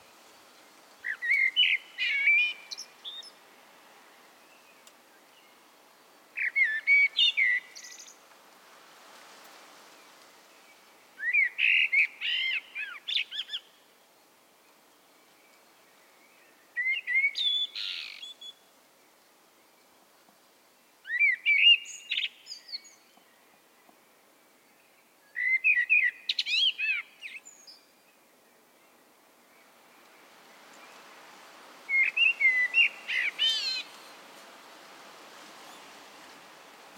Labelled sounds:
Common Blackbird (Turdus merula)
- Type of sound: song